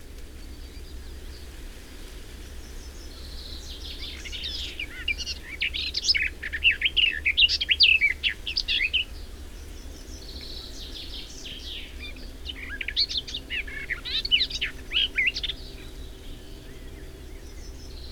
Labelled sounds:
Garden Warbler (Sylvia borin)
- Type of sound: song